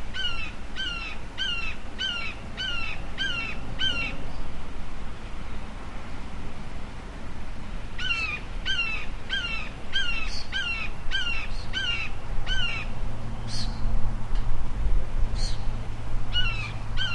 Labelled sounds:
Red-shouldered Hawk (Buteo lineatus)
- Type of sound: song